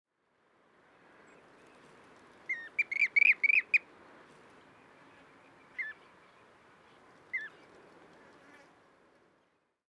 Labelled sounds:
Olive Bee-eater (Merops superciliosus)
- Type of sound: call, flight call
- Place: Anakao Ocean Lodge, Madagascar
- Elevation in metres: 10
- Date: 2015-11-06 16:42